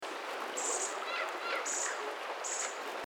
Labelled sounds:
Sharp-tailed Streamcreeper (Lochmias nematura)
- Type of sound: call
- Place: Campos do Jordao State Park, Sao Paulo state, Brazil
- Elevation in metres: 1700
- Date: 2010-08-24 07:57
- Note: Great bird, best I have